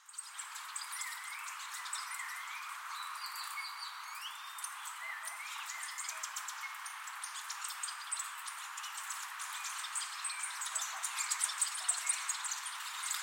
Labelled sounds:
Stripe-headed Sparrow (Peucaea ruficauda)
- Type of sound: call
- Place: Guanacaste, Costa Rica
- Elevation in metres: 10
- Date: 2015-03-28 06:00